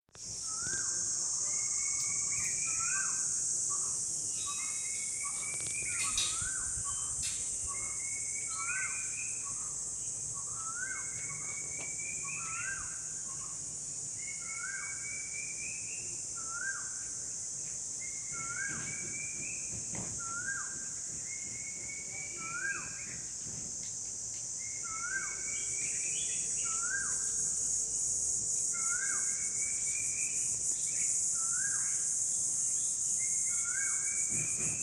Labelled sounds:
Fork-tailed Drongo-Cuckoo (Surniculus dicruroides)
- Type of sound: call, song
- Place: Bardez (near Penha de França), North Goa, Goa, India
- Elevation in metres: 40
- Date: 2018-04-17 18:38